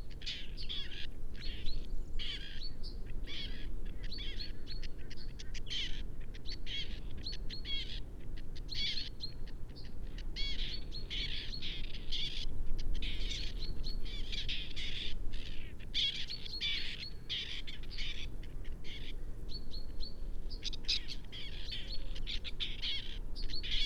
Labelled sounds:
Grey Partridge (Perdix perdix)